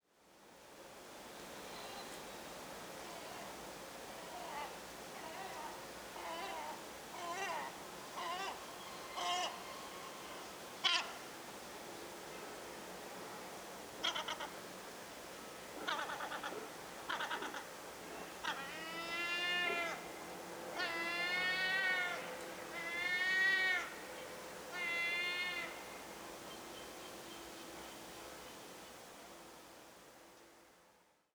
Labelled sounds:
Yellow-legged Gull (Larus michahellis)
- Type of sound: call
- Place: Baix Ebre (near L'Ametlla de Mar), Tarragona, Catalunya, Spain
- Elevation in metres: 20
- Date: 2023-06-23 01:44